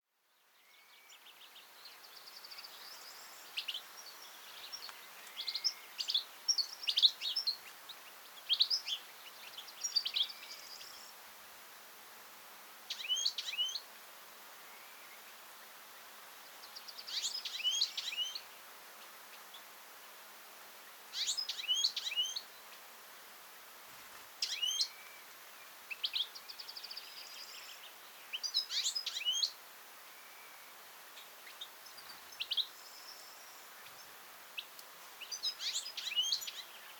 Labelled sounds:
European Goldfinch (Carduelis carduelis)
- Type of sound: call, flight call
- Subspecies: parva
- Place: Valle del Guadiato (near Villaviciosa de Córdoba), Córdoba, Andalucía, Spain
- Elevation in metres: 320
- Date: 2022-05-26